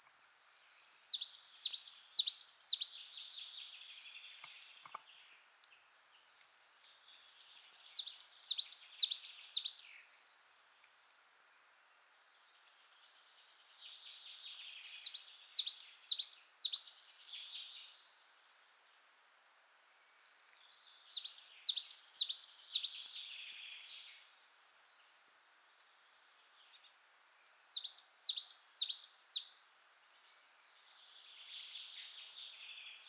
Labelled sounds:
Coal Tit (Periparus ater)
- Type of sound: song
- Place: Tarnawa Niżna, Bieszczady Mountains, Poland
- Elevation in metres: 800
- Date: 2020-03-19 09:00